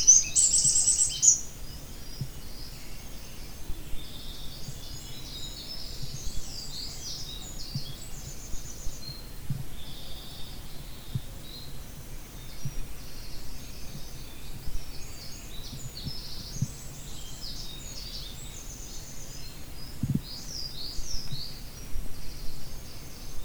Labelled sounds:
Eurasian Wren (Troglodytes troglodytes)
- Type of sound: song